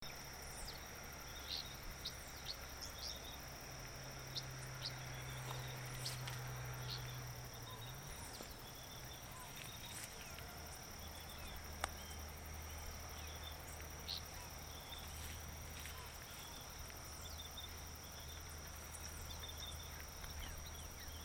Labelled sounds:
Dickcissel (Spiza americana)
- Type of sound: song
- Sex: male
- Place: Aquaparque y Club Campestre El Yate, Copán Department, Honduras
- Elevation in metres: 480
- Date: 2017-09-13 07:00
- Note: Photo of this bird was uploaded to eBird/Macaulay Library